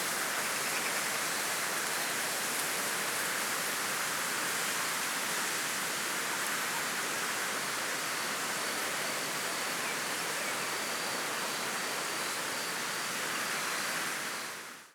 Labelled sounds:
Common Greenshank (Tringa nebularia)
- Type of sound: nocturnal flight call